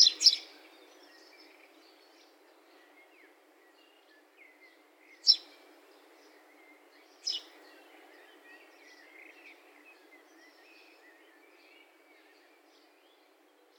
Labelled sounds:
House Sparrow (Passer domesticus)